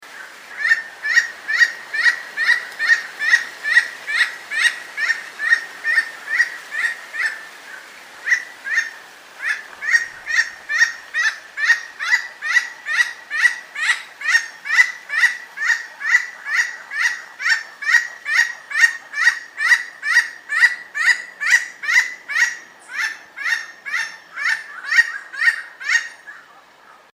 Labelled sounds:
Groove-billed Toucanet (Aulacorhynchus sulcatus)
- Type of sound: song
- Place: Henri Pittier NP, Aragua, Venezuela
- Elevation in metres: 1100
- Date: 2009-02-27